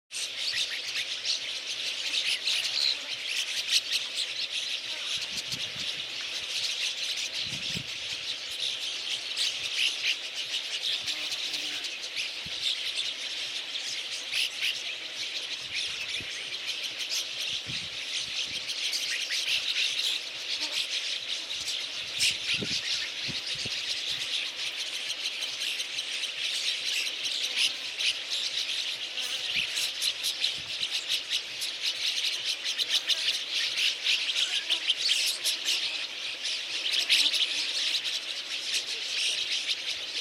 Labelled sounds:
Rosy Starling (Pastor roseus)
- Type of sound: call
- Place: Taukum desert, Almaty Province, Kazakhstan
- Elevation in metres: 400
- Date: 2010-07-18